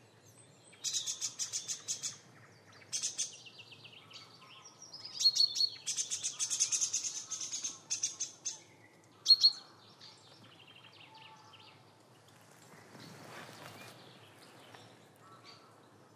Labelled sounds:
Song Thrush (Turdus philomelos)
- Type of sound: alarm call